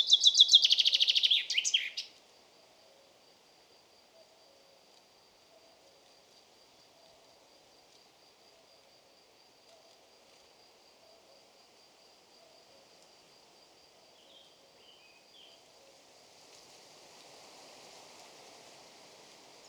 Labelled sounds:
Common Chaffinch (Fringilla coelebs)
- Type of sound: song